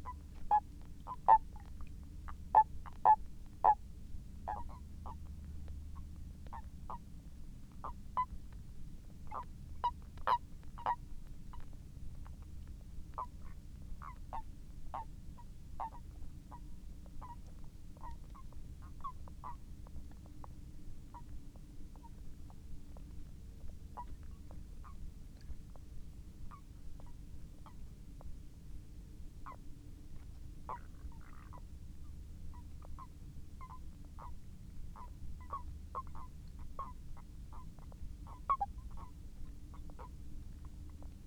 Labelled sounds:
Common Toad (Bufo bufo)
- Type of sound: advertisement call